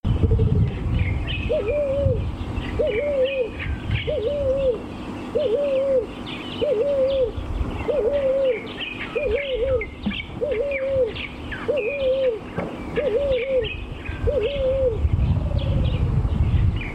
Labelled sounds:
Mourning Collared Dove (Streptopelia decipiens)
- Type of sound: song
- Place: Kruger Park (near Kruger National Park), Mopani, Limpopo, South Africa
- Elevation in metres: 280
- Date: 2015-12-17 07:00
- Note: Two birds calling from the ground while feeding in the early morning in summer